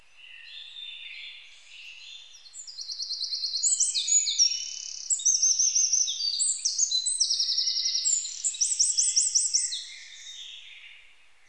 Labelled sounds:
Eurasian Wren (Troglodytes troglodytes)
- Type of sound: song
- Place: Gmina Lutowiska, Powiat bieszczadzki, Podkarpackie, Poland
- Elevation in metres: 800
- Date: 2020-05-18 21:50